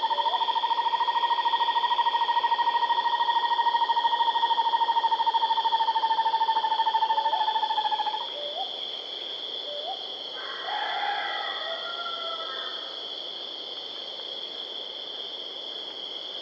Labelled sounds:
Asian Barred Owlet (Glaucidium cuculoides)
- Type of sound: song